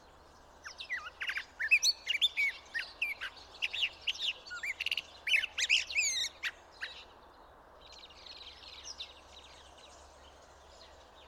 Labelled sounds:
Curve-billed Thrasher (Toxostoma curvirostre)
- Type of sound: song
- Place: Oaxaca, San Augustin Etla, terreno de Golf, Mexico
- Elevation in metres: 1700
- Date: 2021-02-02 08:00
- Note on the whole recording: Wildtronics Mono Amplified TAscam DR05 Perched on an electric cable, cleaning herself and singing